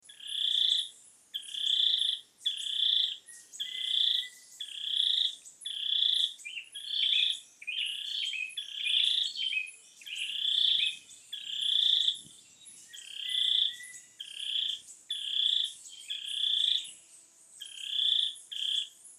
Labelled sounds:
Spillmann's Tapaculo (Scytalopus spillmanni)
- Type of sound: song
- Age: adult
- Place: Old road to Mindo, Pichincha, Ecuador
- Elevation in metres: 2200
- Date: 2020-04-01 06:30